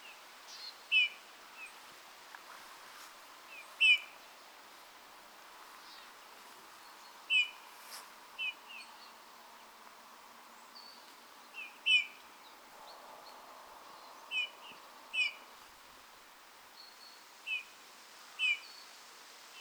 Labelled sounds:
Eurasian Bullfinch (Pyrrhula pyrrhula)
- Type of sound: call